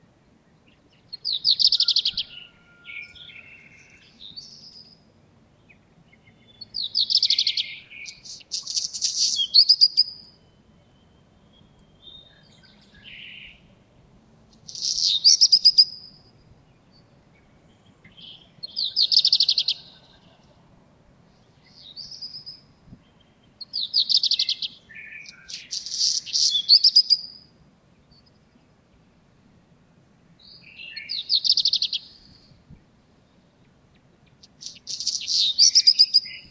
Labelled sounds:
Black Redstart (Phoenicurus ochruros)
- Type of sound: song